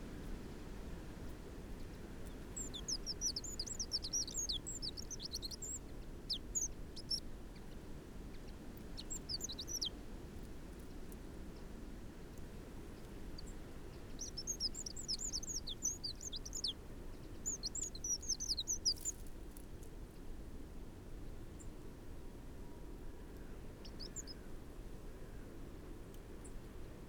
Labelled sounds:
Eurasian Wren (Troglodytes troglodytes)
- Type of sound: subsong
- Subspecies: troglodytes
- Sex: male
- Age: adult
- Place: Ryedale District, (near Helperthorpe), North Yorkshire, England, United Kingdom
- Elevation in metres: 80
- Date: 2020-09-05 07:31